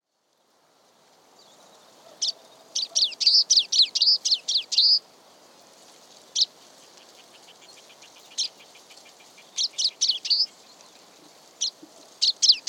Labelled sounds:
Common Waxbill (Estrilda astrild)
- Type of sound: call, song, Hylla molleri singing at background
- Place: As Pozas, O Freixo, Sanxenxo, Galicia, Spain
- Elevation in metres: 0
- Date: 2023-10-06 14:30